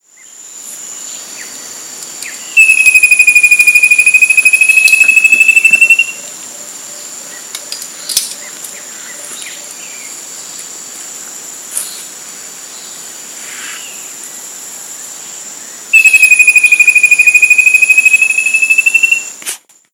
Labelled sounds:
Rufous-capped Antthrush (Formicarius colma)
- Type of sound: song
- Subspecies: colma
- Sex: male
- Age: adult
- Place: La Macarena, Meta, Colombia
- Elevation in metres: 240
- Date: 2018-03-29 08:30